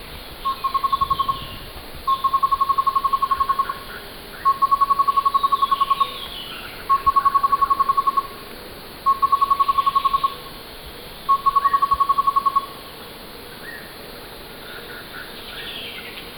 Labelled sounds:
Yellow-rumped Tinkerbird (Pogoniulus bilineatus)
- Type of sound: song
- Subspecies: fischeri
- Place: Unguja Ukuu (western part of Jozani NP_rarely visited_includes birds from just outside the forest), Tanzania
- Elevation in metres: 35
- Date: 2021-01-25 08:24